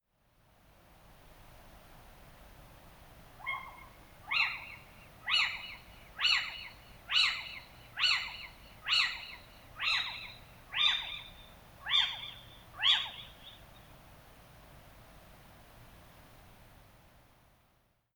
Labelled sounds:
Little Owl (Athene noctua)
- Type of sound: call
- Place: Merselo, Venray, Limburg, Netherlands
- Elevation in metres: 30
- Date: 2019-09-02 03:00